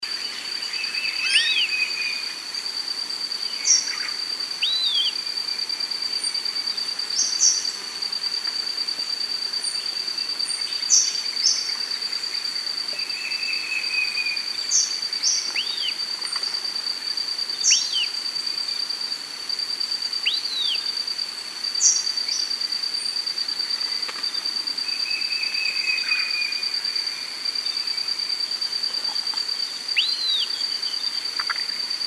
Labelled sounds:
Long-tailed Tyrant (Colonia colonus)
- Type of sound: call
- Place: Chapada Diamantina. Bonito, Brazil
- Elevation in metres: 1000
- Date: 1999-05-06 08:12